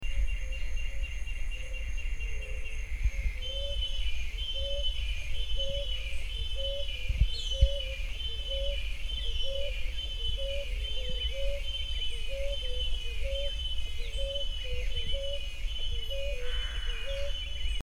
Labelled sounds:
Ruddy Ground Dove (Columbina talpacoti)
- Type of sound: song
- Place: P.N. Mana Dulce, Cundinamarca?, Colombia
- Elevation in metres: 500
- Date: 2008-02-17 17:40
- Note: Bird see. I do not know exactly where this Mana Dulce is, I hope to get the right info!